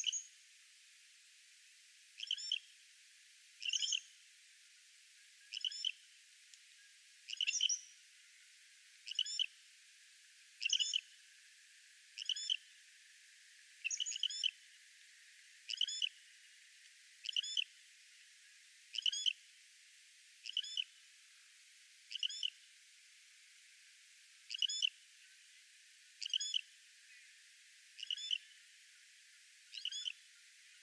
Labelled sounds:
Iberian Grey Shrike (Lanius meridionalis)